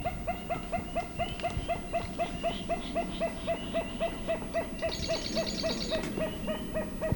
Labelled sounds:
Common Gallinule (Gallinula galeata)
- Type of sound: call
- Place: Lenox, Berkshire County, Massachusetts, United States
- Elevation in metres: 300
- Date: 2015-05-24 02:30
- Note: Recording trimmed but otherwise unedited. Bird calling from large and extensive marsh system supporting many Virginia Rails and Marsh Wrens